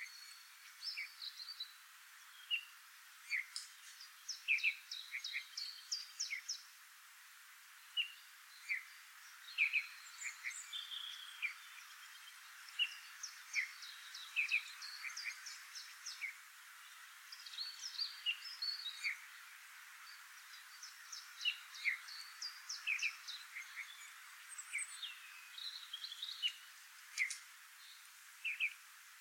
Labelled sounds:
Eurasian Bullfinch (Pyrrhula pyrrhula)
- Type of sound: song